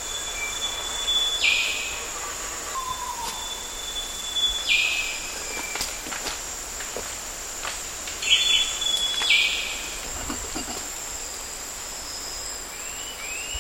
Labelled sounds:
Drab Whistler (Pachycephala griseonota)
- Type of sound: song